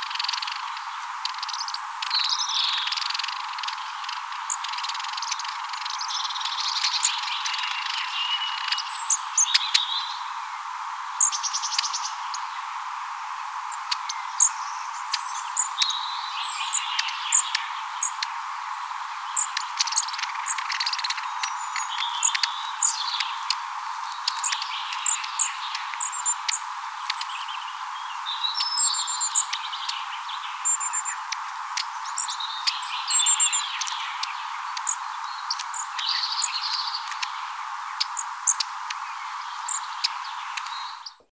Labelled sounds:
Long-tailed Tit (Aegithalos caudatus)